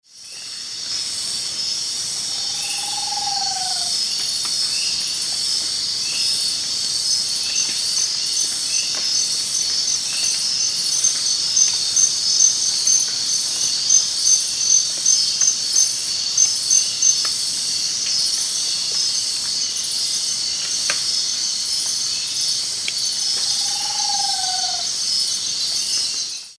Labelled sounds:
Choco Screech Owl (Megascops centralis)
- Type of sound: song
- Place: Esmeraldas: right bank Rio Santiago, above Estero Pote 7 km E Playa de Oro, Ecuador
- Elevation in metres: 330
- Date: 1999-10-22 19:30